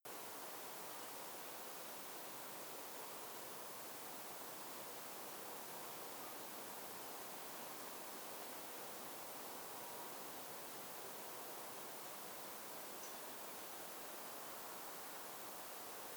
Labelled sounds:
Eurasian Bittern (Botaurus stellaris)
- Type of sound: flight call
- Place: Arnhem, Arnhem, Gelderland, Netherlands
- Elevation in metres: 40
- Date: 2016-09-15 04:56
- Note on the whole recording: Calling at: 0:19, 0:42,0:57,1:15,1:34. And different calls starting at 2:30